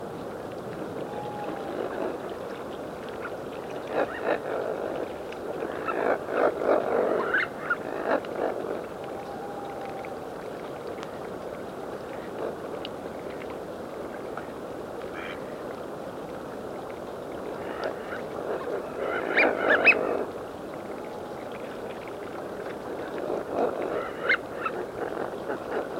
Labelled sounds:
Eurasian Wigeon (Mareca penelope)
- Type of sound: call
- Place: Plougastel-Daoulas, Finistère, Bretagne, France
- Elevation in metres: 0
- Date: 2021-01-02 07:29
- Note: Snorting. Soundtrap